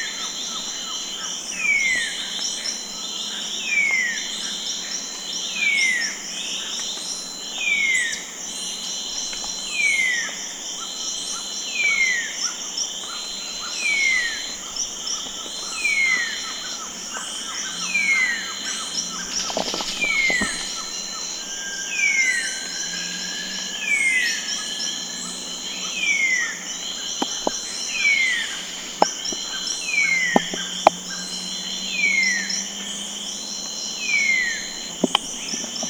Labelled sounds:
Slaty-capped Shrike-Vireo (Vireolanius leucotis)
- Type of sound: song